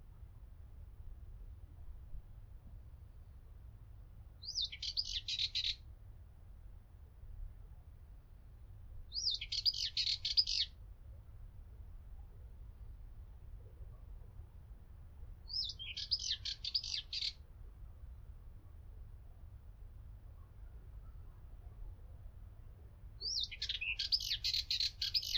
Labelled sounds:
Sardinian Warbler (Curruca melanocephala)
- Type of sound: song